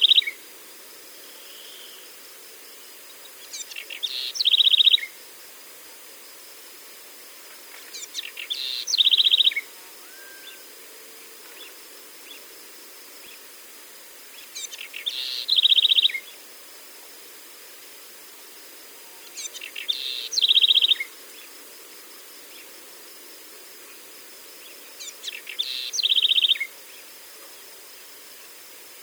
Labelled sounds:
House Wren (Troglodytes aedon)
- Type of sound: song